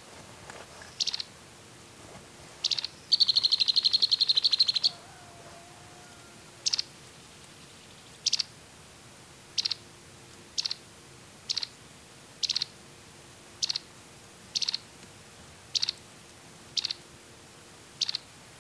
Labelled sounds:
White-throated Tyrannulet (Mecocerculus leucophrys)
- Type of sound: dawn song